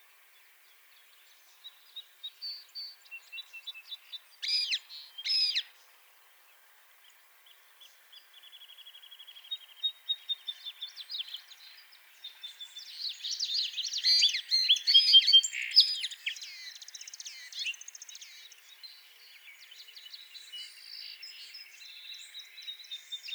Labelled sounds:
Northern Harrier (Circus hudsonius)
- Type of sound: call